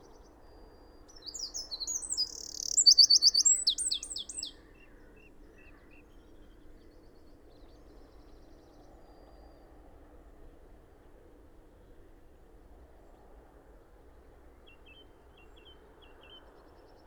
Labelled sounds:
Eurasian Wren (Troglodytes troglodytes)
- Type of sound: song
- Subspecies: troglodytes
- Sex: male
- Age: adult
- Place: Ryedale District (near Helperthorpe), North Yorkshire, England, United Kingdom
- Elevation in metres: 80
- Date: 2020-07-31 07:30